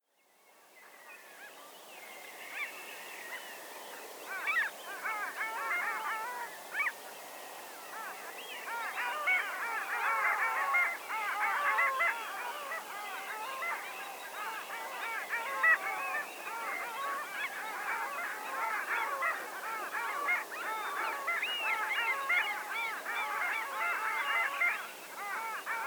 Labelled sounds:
Long-tailed Duck (Clangula hyemalis)
- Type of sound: song
- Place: Uutela, Helsinki, Uusimaa, Finland
- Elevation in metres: 0
- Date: 2020-04-30 06:30